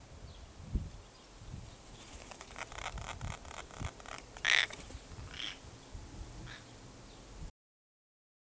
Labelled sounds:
European Roller (Coracias garrulus)
- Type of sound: call
- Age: adult
- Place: Arrondissement de Carcassonne (near Puichéric), Aude, Occitanie, France
- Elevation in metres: 60
- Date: 2021-06-29 07:00
- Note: Recorded with an Audiomoth next to a nestbox